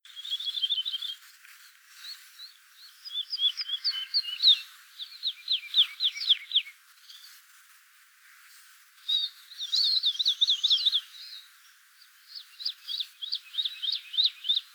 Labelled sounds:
Woodlark (Lullula arborea)
- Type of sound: song
- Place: Driebergen-Rijsenburg, Utrechtse Heuvelrug, Utrecht, Netherlands
- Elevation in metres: 10
- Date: 2014-02-19 13:40